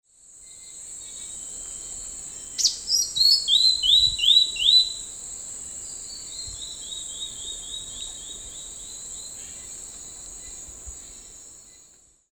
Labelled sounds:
Dusky Leaftosser (Sclerurus obscurior)
- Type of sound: song
- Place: Esmeraldas: Playa de Oro, village and vicinity, Río Santiago, Ecuador
- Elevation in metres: 120
- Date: 1997-03-11